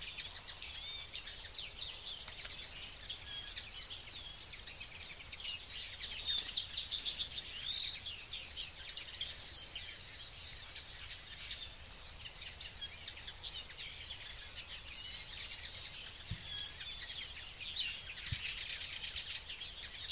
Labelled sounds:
Common Linnet (Linaria cannabina)